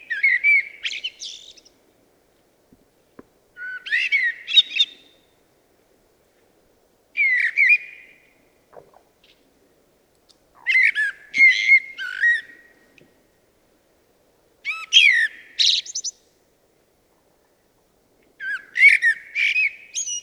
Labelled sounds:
Mistle Thrush (Turdus viscivorus)
- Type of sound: song